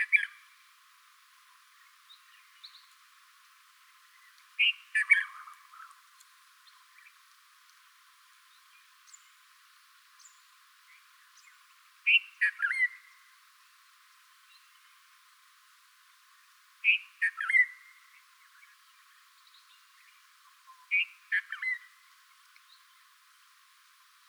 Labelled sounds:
Red-vented Bulbul (Pycnonotus cafer)